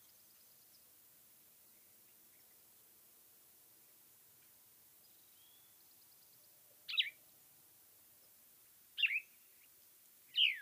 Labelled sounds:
Grey Vireo (Vireo vicinior)
- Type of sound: song